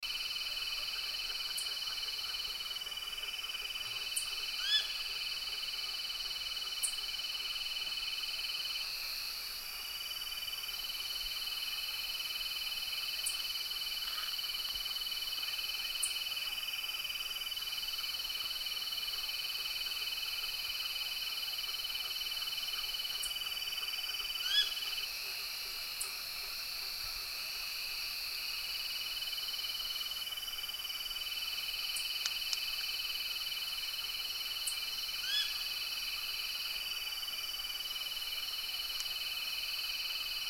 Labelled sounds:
Stygian Owl (Asio stygius)
- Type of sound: call
- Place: Distrito Marechal Borman, Chapecó, Santa Catarina, Brazil
- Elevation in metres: 600
- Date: 2010-01-26